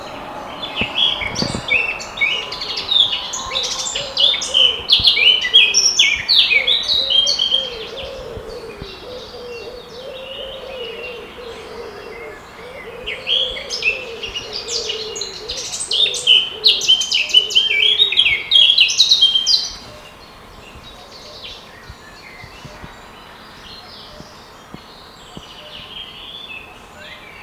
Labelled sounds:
Eurasian Blackcap (Sylvia atricapilla)
- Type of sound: song
- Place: Gedser, Kroghage, Denmark
- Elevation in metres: 4
- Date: 2014-06-25 05:49
- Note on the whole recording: Breeding locality